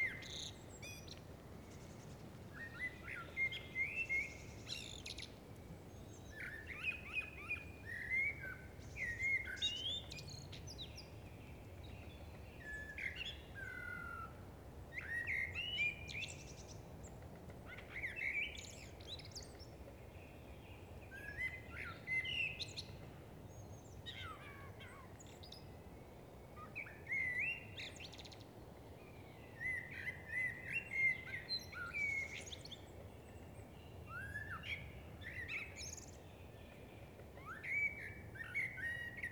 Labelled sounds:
Common Blackbird (Turdus merula)
- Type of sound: song